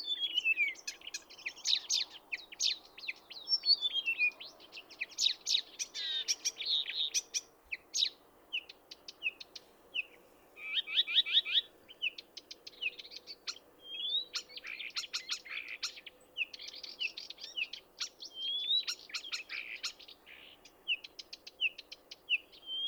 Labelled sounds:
Blyth's Reed Warbler (Acrocephalus dumetorum)
- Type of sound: song